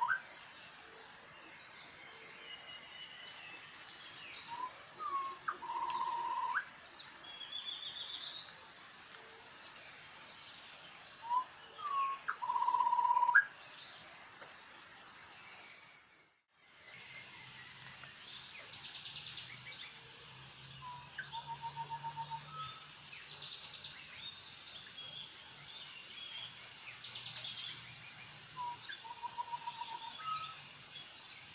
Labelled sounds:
Rufous-and-white Wren (Thryophilus rufalbus)
- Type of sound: song